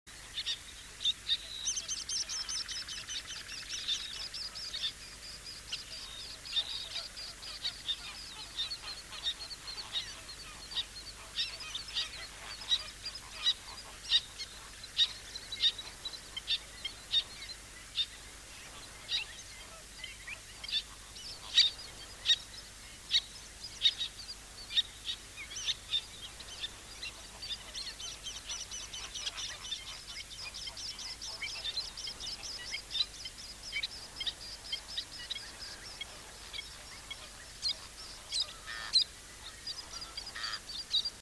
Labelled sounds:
Little Tern (Sternula albifrons)
- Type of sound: begging call, flight call
- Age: juvenile
- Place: salinas de bonanza, sanlúcar de barrameda, cádiz, andalucía, Spain
- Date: 2016-08-07